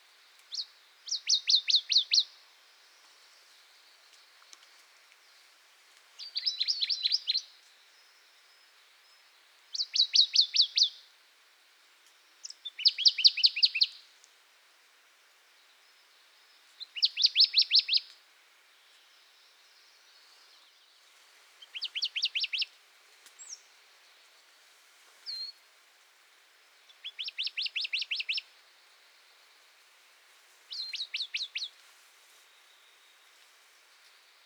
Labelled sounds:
Dusky Warbler (Phylloscopus fuscatus)
- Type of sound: song
- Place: Bol'shaya Rechka, Irkutsky District, Irkutskaya oblast', Russian Federation
- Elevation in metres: 460
- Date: 2019-06-18 11:00